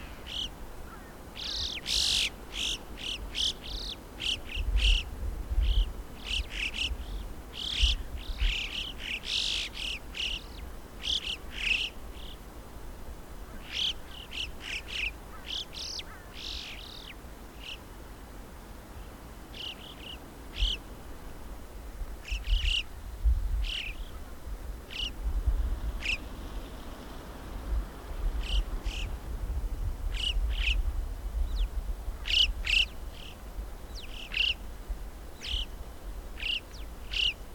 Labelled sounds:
Alpine Chough (Pyrrhocorax graculus)
- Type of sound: call